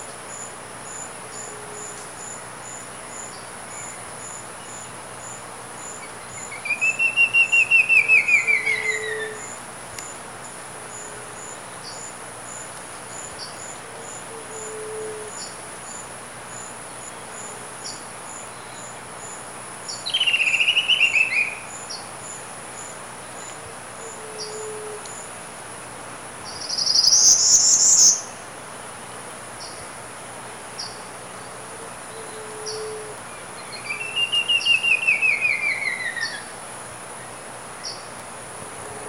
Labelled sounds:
Ivory-billed Woodcreeper (Xiphorhynchus flavigaster)
- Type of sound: song